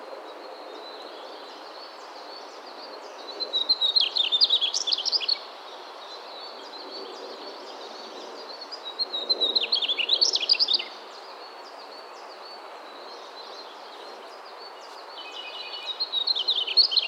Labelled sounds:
Mugimaki Flycatcher (Ficedula mugimaki)
- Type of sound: song